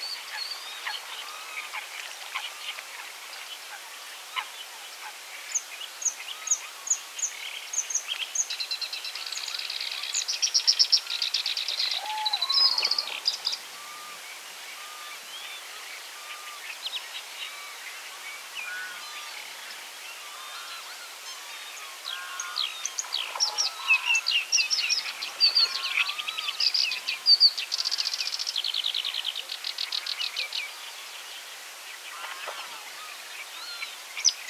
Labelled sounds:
Black-browed Reed Warbler (Acrocephalus bistrigiceps)
- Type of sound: song